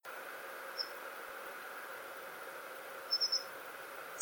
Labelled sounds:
Dunnock (Prunella modularis)
- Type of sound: call, flight call
- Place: El Prat de Llobregat (Barcelona), Catalunya, Spain
- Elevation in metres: 0
- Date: 2019-11-09 07:07